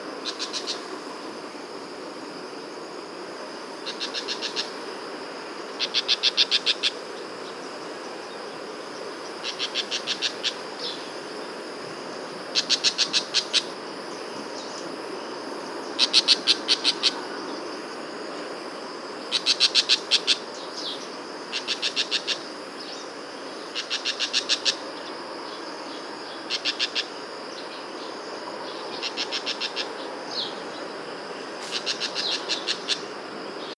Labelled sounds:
Brown Shrike (Lanius cristatus)
- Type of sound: call
- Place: Jiji Township, Taiwan
- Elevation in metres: 240
- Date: 2020-09-18 08:00